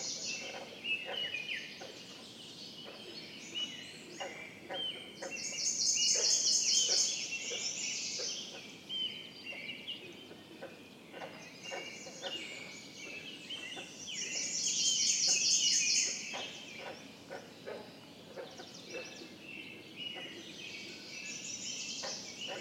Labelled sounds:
Prothonotary Warbler (Protonotaria citrea)
- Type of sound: song